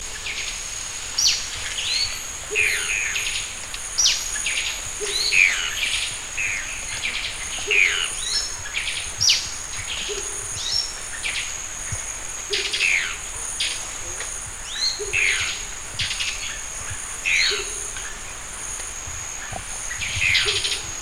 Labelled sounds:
Cinereous Antshrike (Thamnomanes caesius)
- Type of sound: ID certainty 90%. (Archiv. tape 193 side A track 6 seq. A)